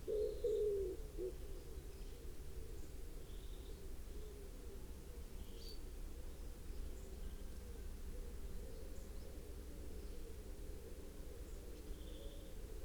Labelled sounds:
Willow Warbler (Phylloscopus trochilus)
- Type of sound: song